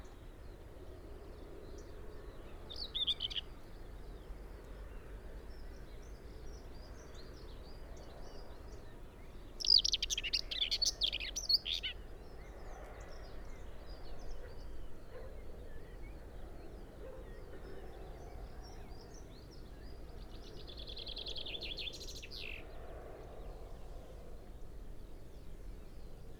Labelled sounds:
Common Whitethroat (Curruca communis)
- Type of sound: song
- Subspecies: communis
- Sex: male
- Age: adult
- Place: Ryedale District (near Helperthorpe), North Yorkshire, England, United Kingdom
- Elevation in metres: 80
- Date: 2022-05-06 08:38